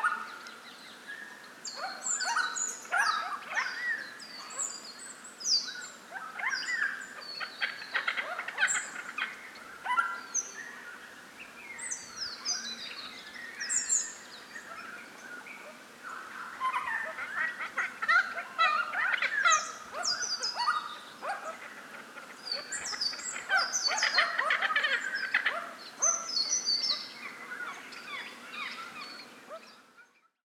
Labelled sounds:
Grey-crowned Babbler (Pomatostomus temporalis)